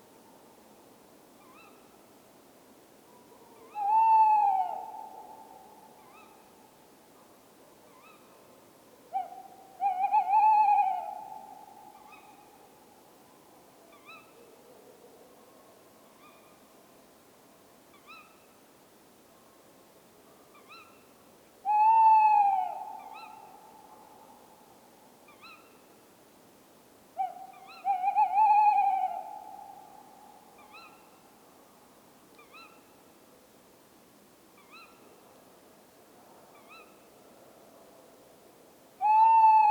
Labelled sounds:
Tawny Owl (Strix aluco)